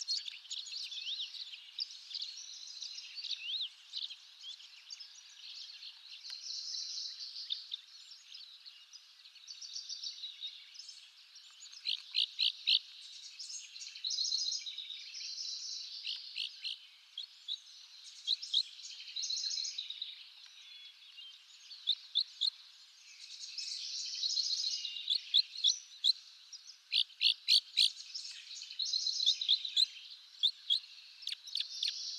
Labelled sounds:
Cassia Crossbill (Loxia sinesciuris)